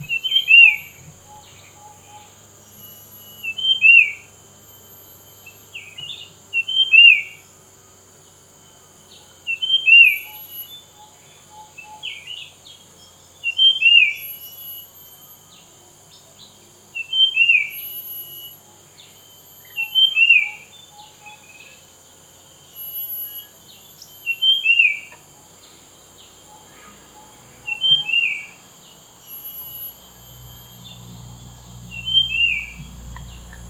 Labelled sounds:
Puff-throated Babbler (Pellorneum ruficeps)
- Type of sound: call
- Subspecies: acrum
- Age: adult
- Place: Peninsular Malaysia (near Tanjung Rambutan), Negeri Perak, Malaysia
- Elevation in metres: 140
- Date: 2020-10-15 09:40
- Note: The Puff-throated Babbler is more heard than seen. I listen to one for more than 1.5 hours but had only occasional, fleeting glimpses. P. r. acrum is a ‘richer’ coloured subspecies. Listening to calls from different regions, they appear to be some variation. Wells (2007) describe the local calls as ‘pri-tee deer’. They are loud calls, given 3-4 seconds part, for long periods